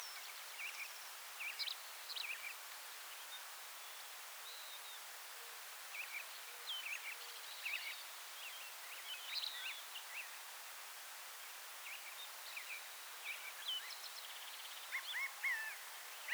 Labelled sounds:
California Quail (Callipepla californica)
- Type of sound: song
- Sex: male
- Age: adult
- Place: Mount Byrant, Klamath County, Oregon, United States
- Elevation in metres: 1500
- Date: 2022-06-02 10:06